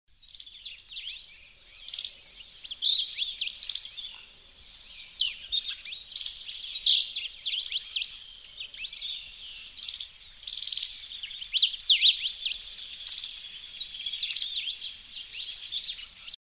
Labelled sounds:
Stripe-crowned Spinetail (Cranioleuca pyrrhophia)
- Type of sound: call
- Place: Comarapa, Santa Cruz, Bolivia
- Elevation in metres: 1700
- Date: 1994-12-24 06:45
- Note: ID certainty 100%. (Archiv. tape 26 side A track 47 seq. A)